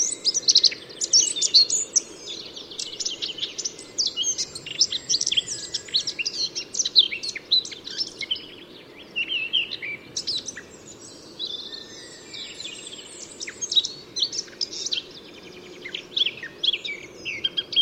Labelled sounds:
Garden Warbler (Sylvia borin)
- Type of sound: song